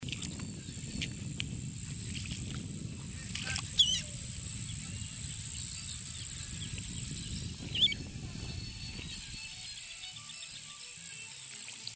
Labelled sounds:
American Golden Plover (Pluvialis dominica)
- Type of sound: flight call
- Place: Reserva de Biosfera Laguna Oca, Formosa, Argentina
- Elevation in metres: 0
- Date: 2010-10-11 13:00